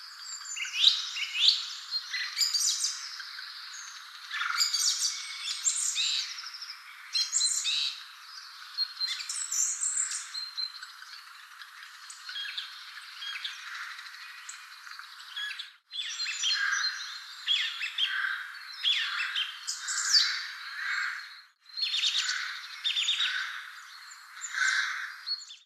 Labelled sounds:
Eurasian Jay (Garrulus glandarius)
- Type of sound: subsong